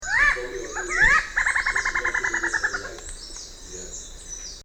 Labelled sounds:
Malabar Grey Hornbill (Ocyceros griseus)
- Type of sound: call
- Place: Bhagwan Mahaveer Sanctuary And Mollem National Park (near Mollem), South Goa, Goa, India
- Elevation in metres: 110
- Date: 2013-12-29 06:40